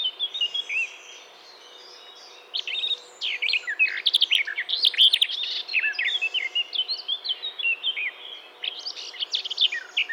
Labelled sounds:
Garden Warbler (Sylvia borin)
- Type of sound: song